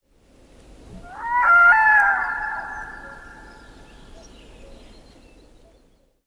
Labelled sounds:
Red-throated Loon (Gavia stellata)
- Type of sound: call
- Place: Surkee, Jyväskylä, Central Finland, Finland
- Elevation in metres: 140
- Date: 2009-05-19 07:00